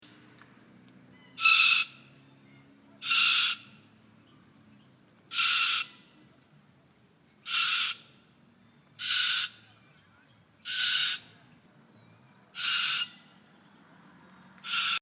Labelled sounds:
Red-tailed Black Cockatoo (Calyptorhynchus banksii)
- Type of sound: call
- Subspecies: naso
- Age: juvenile
- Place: Fairbridge Village, nr Pinjarra, Australia
- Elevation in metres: 20
- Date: 2016-07-29 12:00
- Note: Screech call of a suspected juvenile